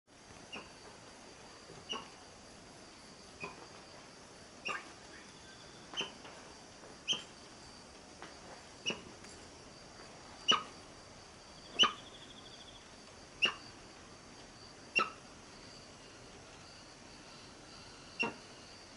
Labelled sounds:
Golden Eagle (Aquila chrysaetos)
- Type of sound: call
- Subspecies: japonica
- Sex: male
- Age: adult
- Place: Morioka Zoological Park ZOOMO, Morioka City, Iwate Prefecture, Japan
- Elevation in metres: 260
- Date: 2022-09-08 12:30